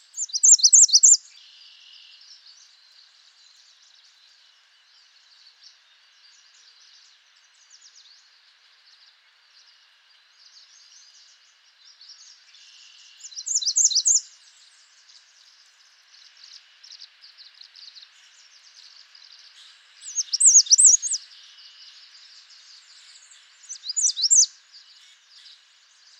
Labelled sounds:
American Redstart (Setophaga ruticilla)
- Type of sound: song